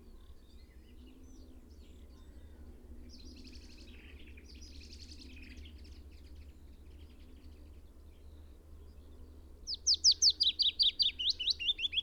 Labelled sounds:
Willow Warbler (Phylloscopus trochilus)
- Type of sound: song